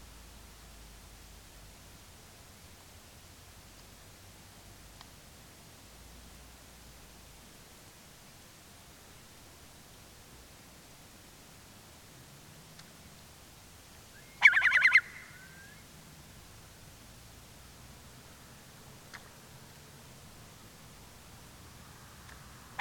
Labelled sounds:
Eurasian Curlew (Numenius arquata)